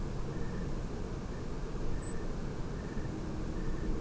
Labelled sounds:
Grasshopper Sparrow (Ammodramus savannarum)
- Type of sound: nocturnal flight call
- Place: Township Of Cavan Monaghan (near Millbrook), Peterborough County, Ontario, Canada
- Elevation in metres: 260
- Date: 2022-10-26 00:30